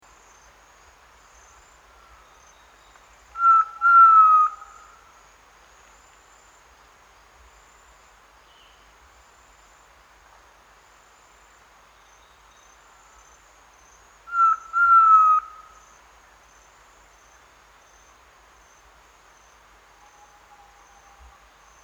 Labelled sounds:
Ochre-striped Antpitta (Grallaria dignissima)
- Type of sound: song
- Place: Sabalillo, Loreto, Peru
- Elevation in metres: 100
- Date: 2006-08-23 8:00